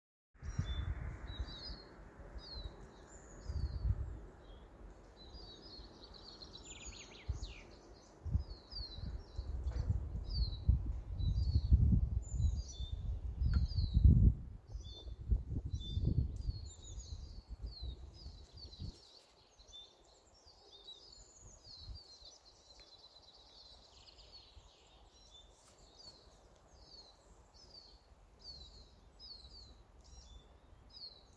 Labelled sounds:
Eurasian Siskin (Spinus spinus)
- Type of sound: call, flight call
- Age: adult
- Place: Spezzano della Sila (near Camigliatello Silano), Provincia di Cosenza, Calabria, Italy
- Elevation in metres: 1300
- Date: 2022-03-13 11:30